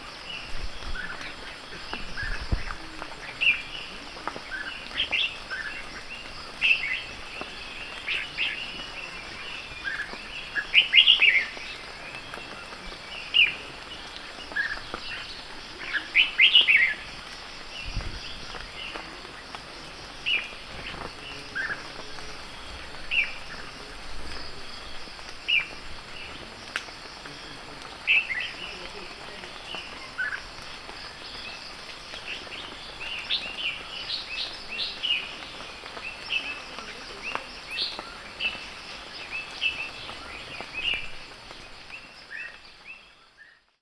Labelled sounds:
Red-whiskered Bulbul (Pycnonotus jocosus)
- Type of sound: song